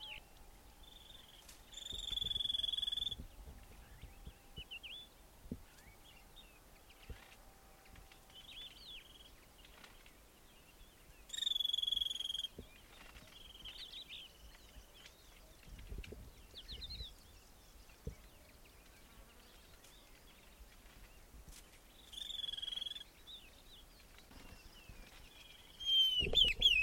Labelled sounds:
Fulvous Babbler (Argya fulva)